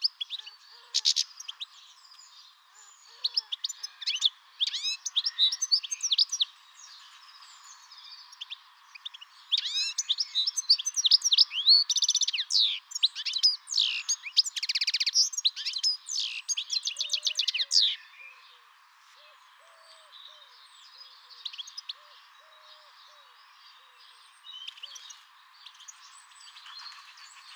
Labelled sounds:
European Goldfinch (Carduelis carduelis)